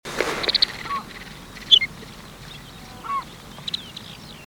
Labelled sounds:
Lapland Longspur (Calcarius lapponicus)
- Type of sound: flight call, song
- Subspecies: lapponicus
- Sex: male
- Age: adult
- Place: Rubha Thairbeirt, Ros an Ear, Na Gaidhealtachd, Scotland, United Kingdom
- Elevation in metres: 10
- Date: 2021-04-14 16:06
- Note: Migrant male taking off and trilling from the air with short burst of song